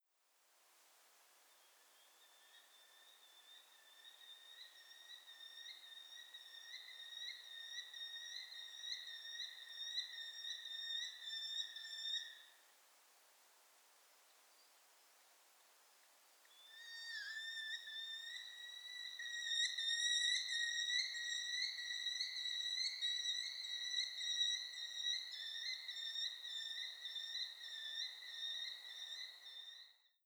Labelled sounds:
Merlin (Falco columbarius)
- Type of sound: call
- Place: Björnlandet NP, Västerbottens län, Sweden
- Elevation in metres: 340
- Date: 2019-07-04 06:00